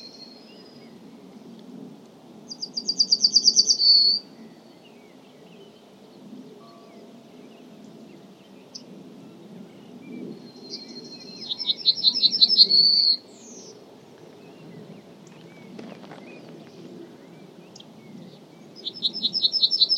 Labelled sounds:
Yellowhammer (Emberiza citrinella)